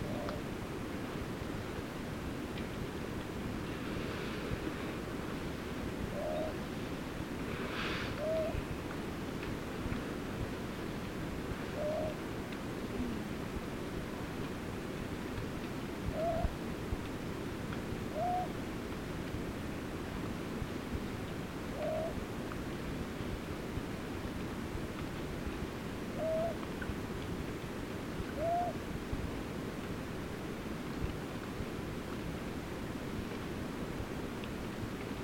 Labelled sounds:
Rufous-banded Owl (Strix albitarsis)
- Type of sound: single hoots